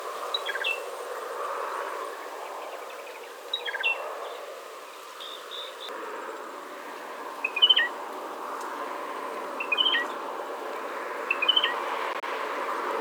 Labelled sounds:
Papyrus Yellow Warbler (Calamonastides gracilirostris)
- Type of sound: song
- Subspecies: bensoni
- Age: adult
- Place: Nchelenge, Luapula Province, Zambia
- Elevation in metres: 950
- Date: 2020-02-09 10:00